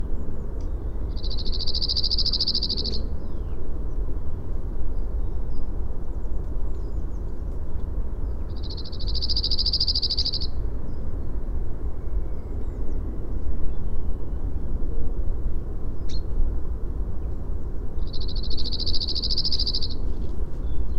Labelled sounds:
Cirl Bunting (Emberiza cirlus)
- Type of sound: song
- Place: Breisgau-Hochschwarzwald (near Ebringen), Freiburg, Baden-Württemberg, Germany
- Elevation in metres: 360
- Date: 2020-02-16 14:30
- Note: Cautious early song. Recorded with MixPre 3-II plus Telinga MK3